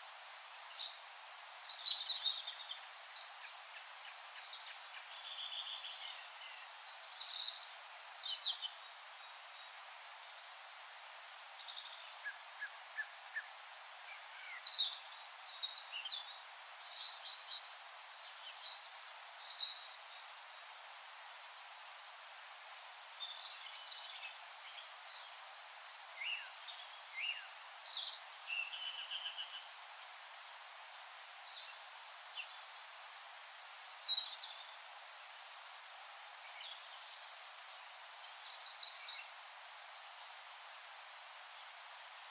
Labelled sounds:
Song Thrush (Turdus philomelos)
- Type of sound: song